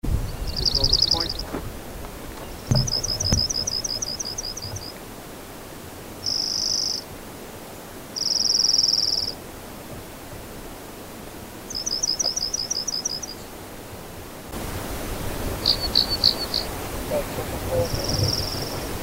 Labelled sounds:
Rock Wren (Salpinctes obsoletus)
- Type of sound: song
- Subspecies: obsoletus
- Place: United States Cameo, Mesa County, Colorado, United States
- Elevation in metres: 1600
- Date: 2010-04-21